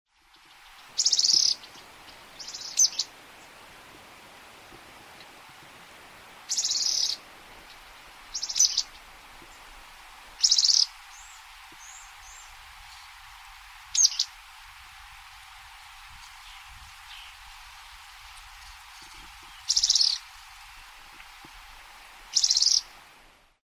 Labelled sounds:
Agile Tit-Tyrant (Uromyias agilis)
- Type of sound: song
- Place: Bogota, Quebrada la Vieja, Colombia
- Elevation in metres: 2900
- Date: 2002-12-12 06:00
- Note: A unique recording for this area